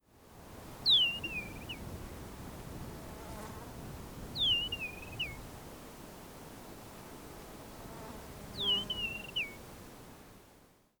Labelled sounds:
Desert Wheatear (Oenanthe deserti)
- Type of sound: song
- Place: Douz, Kebili, Tunisia
- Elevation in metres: 20
- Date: 2016-02-13 12:05